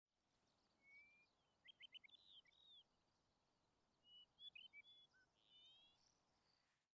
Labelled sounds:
Dupont's Lark (Chersophilus duponti)
- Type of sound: song
- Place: Timoneda d'Alfés, Lleida, Catalonia, Spain
- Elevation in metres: 190
- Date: 2022-04-01 06:00